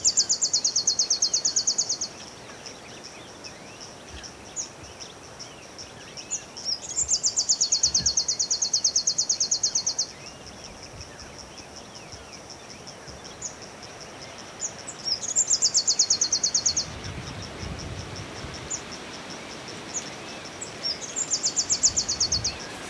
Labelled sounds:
Neergaard's Sunbird (Cinnyris neergaardi)
- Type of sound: song
- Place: Near kuMasinga Hide, Mkhuze Game Reserve, KwaZulu-Natal, South Africa
- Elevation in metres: 100
- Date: 2018-12-28 12:30
- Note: An adult male singing from the tree canopy in sand forest near kuMasinga Hide. Note the repetitiveness of the song, quite distinct from that of the similar-looking and sympatric Purple-banded Sunbird. Same individual as XC449691